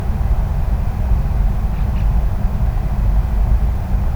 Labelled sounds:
Ring Ouzel (Turdus torquatus)
- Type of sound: nocturnal flight call
- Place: Châlons-en-Champagne, Marne, Grand Est, France
- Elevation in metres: 80
- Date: 2022-10-04 06:00